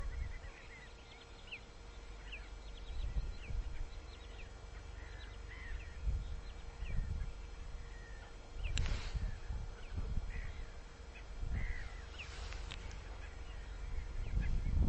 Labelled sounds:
Marsh Sandpiper (Tringa stagnatilis)
- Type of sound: alarm call, call, flight call
- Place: Gmina Kęty (near Malec), Powiat oświęcimski, Małopolskie, Poland
- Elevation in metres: 260
- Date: 2021-05-03 18:50